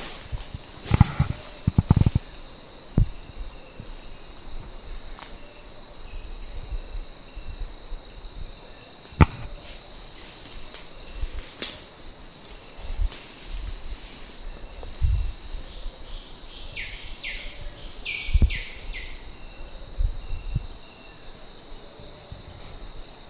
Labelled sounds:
Cinnamon-vented Piha (Lipaugus lanioides)
- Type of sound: song